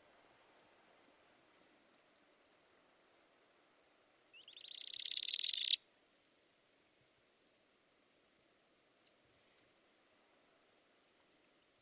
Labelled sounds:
Streak-backed Canastero (Asthenes wyatti)
- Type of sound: song